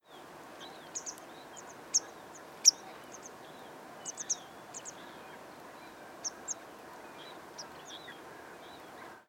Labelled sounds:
Grey Wagtail (Motacilla cinerea)
- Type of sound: call
- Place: Nordfriesland (near Sylt), Schleswig-Holstein, Germany
- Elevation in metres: 0
- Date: 2021-10-11 10:30